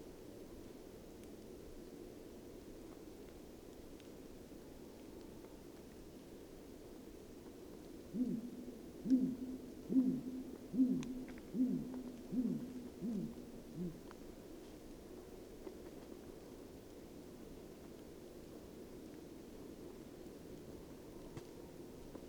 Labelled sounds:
Great Grey Owl (Strix nebulosa)
- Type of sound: song